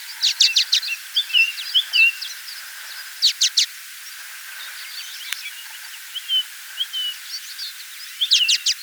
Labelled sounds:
Twite (Linaria flavirostris)
- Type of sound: call
- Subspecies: brevirostris
- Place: Mtskheta-Mtianeti, Georgia
- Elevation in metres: 2600
- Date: 2019-06-03 08:00
- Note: calls, in background also song